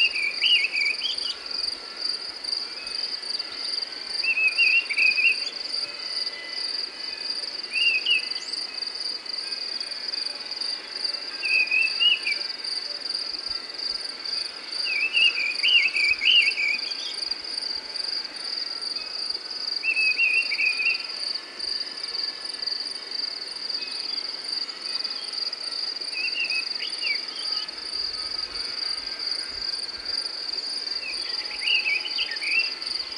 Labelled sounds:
Mistle Thrush (Turdus viscivorus)
- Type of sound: song